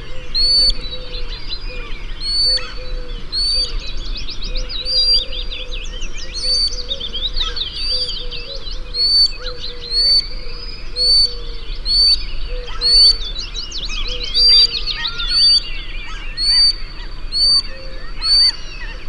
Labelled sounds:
Common Sandpiper (Actitis hypoleucos)